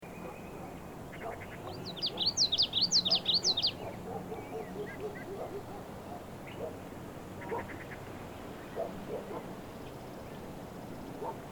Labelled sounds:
Common Yellowthroat (Geothlypis trichas)
- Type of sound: song
- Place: Eastside Bosque, So Valley, Bernalillo County, New Mexico, United States
- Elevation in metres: 1500
- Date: 2017-05-27 09:22
- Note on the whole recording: Bird was moving through dense brushy area with young cottonwoods and willows